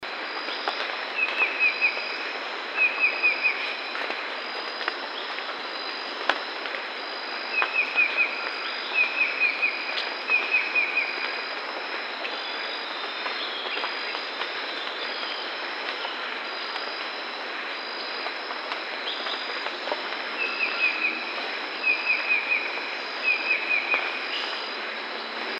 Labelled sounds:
Banded Bay Cuckoo (Cacomantis sonneratii)
- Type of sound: song
- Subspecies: fasciolatus
- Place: Kubah National Park, waterfall trail, Sarawak, Malaysia
- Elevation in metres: 340
- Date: 2014-02-17 09:53
- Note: [filtered out high pitched insect noise]